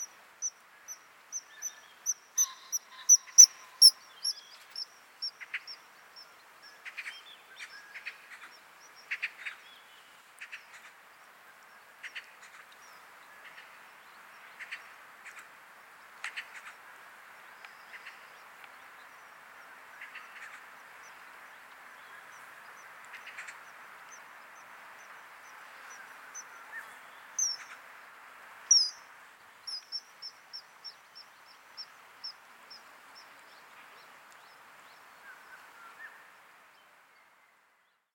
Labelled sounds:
Common Kingfisher (Alcedo atthis)
- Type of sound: call